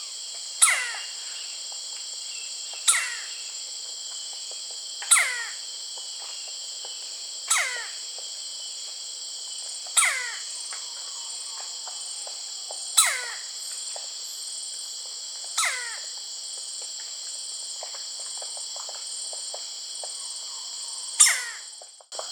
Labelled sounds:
Red-necked Woodpecker (Campephilus rubricollis)
- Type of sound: call
- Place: Reserva Natural Palmarí, Rio Javarí, AM, Brazil
- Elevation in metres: 80
- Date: 2020-11-03 10:00